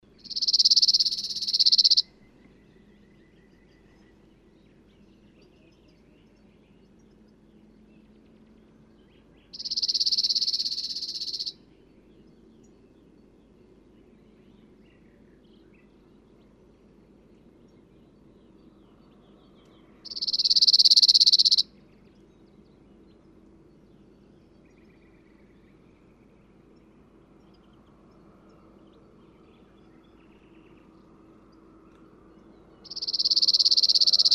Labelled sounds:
Cirl Bunting (Emberiza cirlus)
- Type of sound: song
- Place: Torrent de Masquefa, Spain
- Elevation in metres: 180
- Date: 2017-04-23 08:00